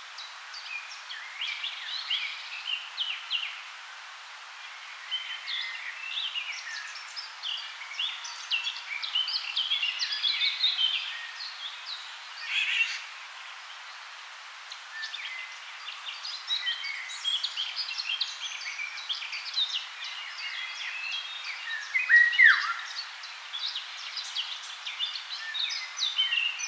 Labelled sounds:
Eurasian Golden Oriole (Oriolus oriolus)